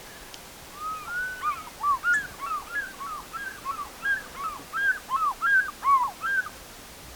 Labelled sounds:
African Fish Eagle (Haliaeetus vocifer)
- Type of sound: call
- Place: Kilombero river (sailing on the river), near Ifakara bridge, Ulanga, Morogoro Region, Tanzania
- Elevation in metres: 245
- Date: 2019-07-25 13:29